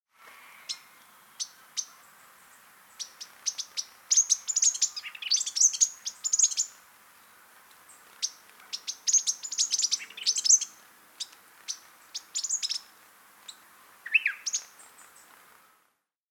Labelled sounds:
Buff-rumped Thornbill (Acanthiza reguloides)
- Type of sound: call
- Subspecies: reguloides
- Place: Goldie, Macedon Ranges Shire, Victoria, Australia
- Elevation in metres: 550
- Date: 2020-10-14 08:30